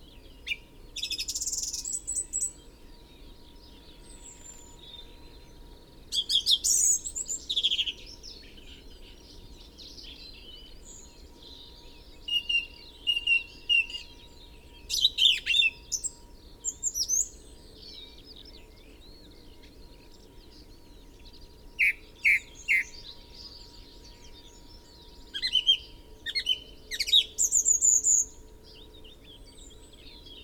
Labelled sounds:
Song Thrush (Turdus philomelos)
- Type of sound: song